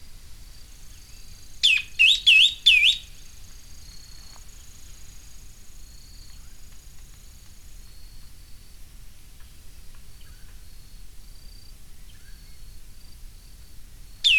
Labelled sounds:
Greenish Schiffornis (Schiffornis virescens)
- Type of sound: song
- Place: Itapoá - Volta Velha, Santa Catarina, Brazil
- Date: 2004-08-09 16:00
- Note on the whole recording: ID certainty 100%. (Archiv. tape 333 side B track 35 seq. A)